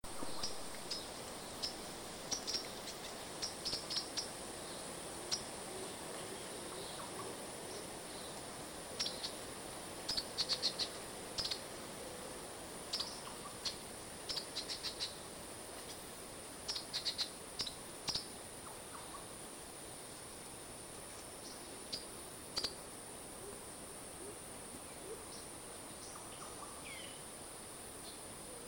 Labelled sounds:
Tropical Scrubwren (Sericornis beccarii)
- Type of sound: call
- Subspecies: minimus
- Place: Kutini-Payamu (Iron Range) National Park (near Lockhart), Cook Shire, Queensland, Australia
- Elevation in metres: 70
- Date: 2021-01-06 10:30